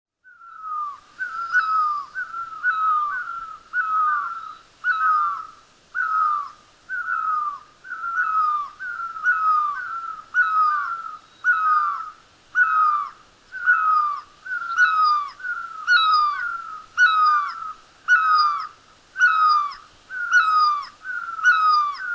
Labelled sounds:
Great Barbet (Psilopogon virens)
- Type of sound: song
- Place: Benog Wildlife Sanctuary, Uttarakhand, India
- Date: 2019-04-17 16:47